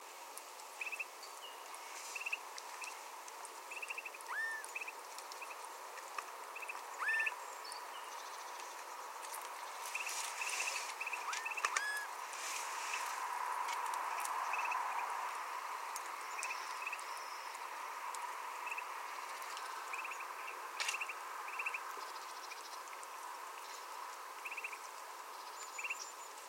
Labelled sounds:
Pine Grosbeak (Pinicola enucleator)
- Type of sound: call
- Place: Åsland, Tromsø, Troms, Norway
- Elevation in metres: 10
- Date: 2018-01-01 13:30
- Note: Zoom H5 EM-172 stereo set-up 20 cm apart, 4 birds feeding one adult male in the flock, -9C and snow on ground